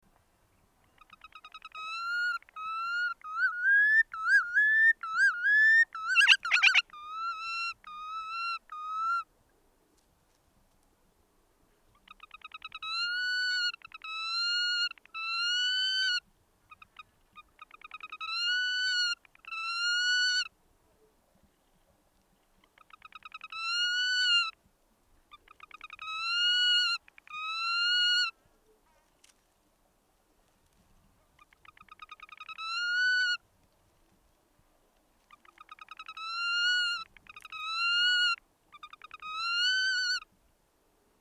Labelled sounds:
Red Knot (Calidris canutus)
- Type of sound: call
- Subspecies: roselaari
- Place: Mile 34 Ridge, Teller Highway, Nome Census Area, Alaska, United States
- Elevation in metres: 190
- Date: 2014-06-22 13:00
- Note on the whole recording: calls from on the ground from the same bird as in XC185585, in response to playback